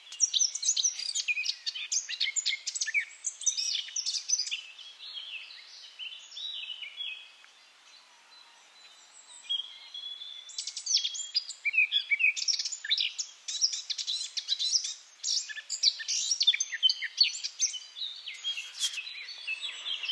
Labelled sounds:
Eurasian Blackcap (Sylvia atricapilla)
- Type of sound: song
- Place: Valle de Turón-Mieres-Asturias, Spain
- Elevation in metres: 420
- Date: 2023-05-08 12:00